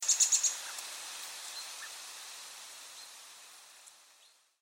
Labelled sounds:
Song Thrush (Turdus philomelos)
- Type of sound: alarm call
- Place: Estuário do Âncora, Caminha, Viana do Castelo, Portugal
- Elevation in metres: 0
- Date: 2022-07-24 18:10